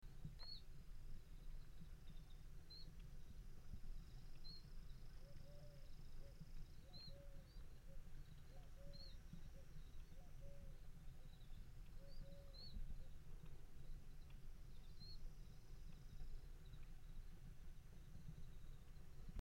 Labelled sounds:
Common Chiffchaff (Phylloscopus collybita)
- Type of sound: call
- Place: Muntasar oasis, Oman
- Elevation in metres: 50
- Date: 2010-01-29 07:01